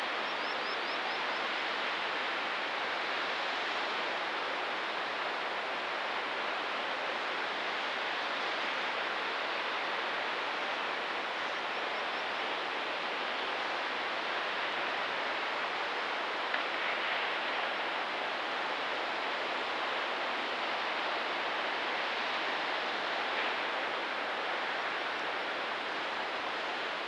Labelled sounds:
Common Sandpiper (Actitis hypoleucos)
- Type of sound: nocturnal flight call
- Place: Île-de-Sein, Finistère, Bretagne, France
- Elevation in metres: 0
- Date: 2019-10-07 00:00